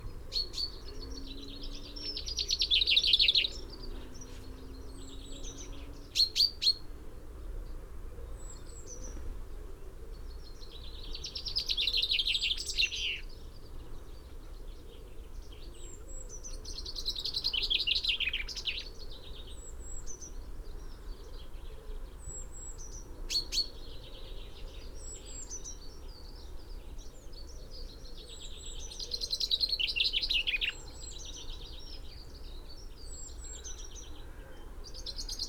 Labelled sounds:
Common Chaffinch (Fringilla coelebs)
- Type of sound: call, song
- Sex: male
- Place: Ryedale District (near West Lutton), North Yorkshire, England, United Kingdom
- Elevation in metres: 100
- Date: 2012-02-25 06:55